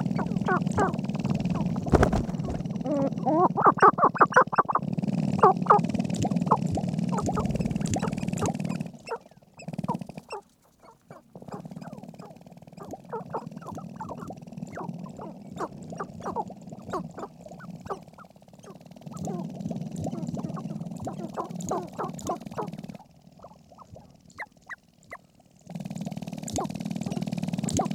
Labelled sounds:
Sharp-tailed Grouse (Tympanuchus phasianellus)
- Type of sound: song